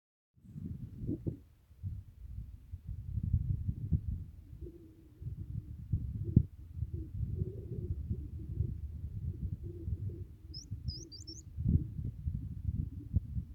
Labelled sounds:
Horned Lark (Eremophila alpestris)
- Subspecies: peregrina
- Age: adult
- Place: Toca, Boyacá, Colombia
- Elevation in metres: 2700
- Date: 2017-12-20 15:30